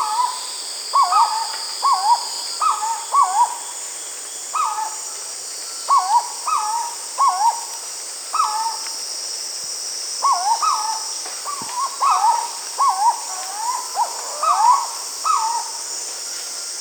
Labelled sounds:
Purple-throated Fruitcrow (Querula purpurata)
- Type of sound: song